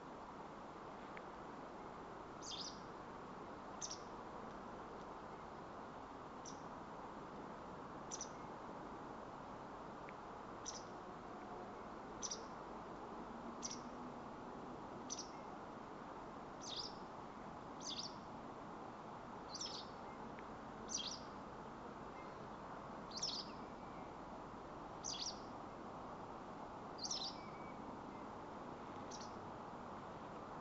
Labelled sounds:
White Wagtail (Motacilla alba)
- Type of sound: call